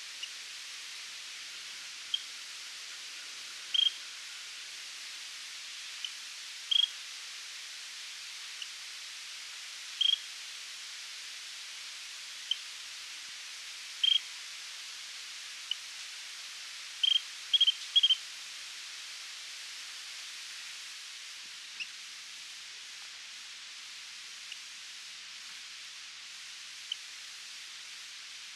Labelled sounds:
Hangnest Tody-Tyrant (Hemitriccus nidipendulus)